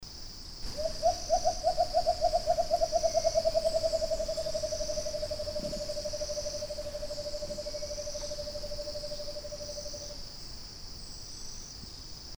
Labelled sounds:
White-eared Brown Dove (Phapitreron leucotis)
- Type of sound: song
- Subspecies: nigrorum
- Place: Nug-As Forest, Alcoy, Cebu, Central Visayas, Philippines
- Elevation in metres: 750
- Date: 2020-03-03 11:18